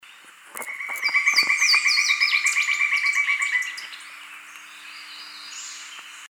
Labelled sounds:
Pileated Woodpecker (Dryocopus pileatus)
- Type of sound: song
- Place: Delaware Water Gap area, Warren Co., NJ, United States
- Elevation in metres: 130
- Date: 2012-05-13 11:00
- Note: Natural song (off mic) from an unseen bird in mixed deciduous forest beside the Delaware River